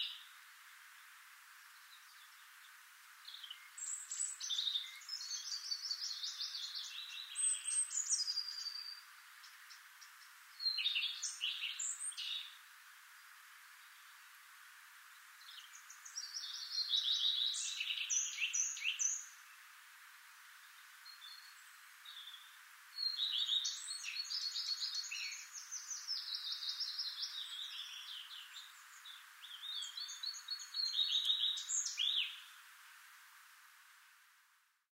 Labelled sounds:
Common Redstart (Phoenicurus phoenicurus)
- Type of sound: song